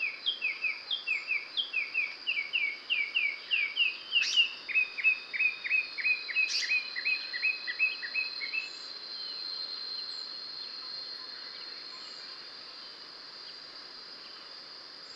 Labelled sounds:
Miombo Scrub Robin (Cercotrichas barbata)
- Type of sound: song